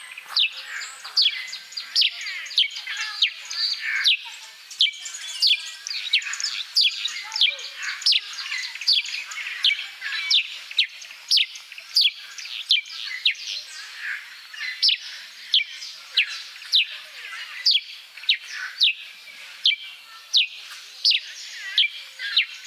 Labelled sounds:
Northern Grey-headed Sparrow (Passer griseus)
- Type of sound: song